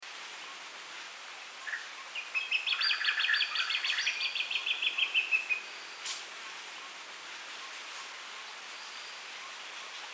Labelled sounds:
Crowned Hornbill (Lophoceros alboterminatus)
- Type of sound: call
- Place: Amani Forest Reserve, Road to Amani from Muheza, Tanga Region, Tanzania
- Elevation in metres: 380
- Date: 2017-10-18 13:55